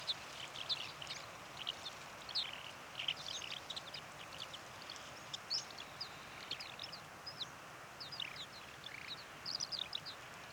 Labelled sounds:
Lapland Longspur (Calcarius lapponicus)
- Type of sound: alarm call, flight call, descending call
- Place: Arrondissement d'Abbeville (near Fort-Mahon-Plage), Somme, Hauts-de-France, France
- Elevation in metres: 10
- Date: 2023-02-04 14:00